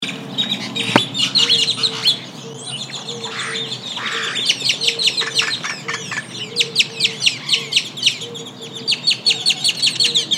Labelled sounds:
Great-tailed Grackle (Quiscalus mexicanus)
- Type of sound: song
- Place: Eads, Kiowa County, Colorado, United States
- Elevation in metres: 1300
- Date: 2013-05-19 12:17